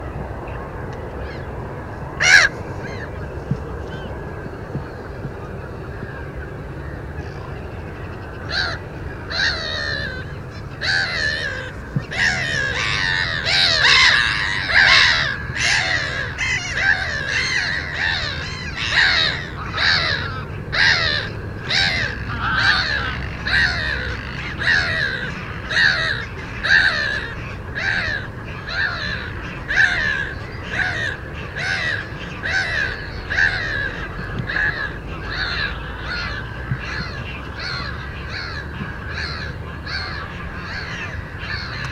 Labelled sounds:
Black-headed Gull (Chroicocephalus ridibundus)
- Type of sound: call
- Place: Haastrecht, Vlist, Zuid-Holland, Netherlands
- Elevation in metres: 0
- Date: 2021-02-21 10:00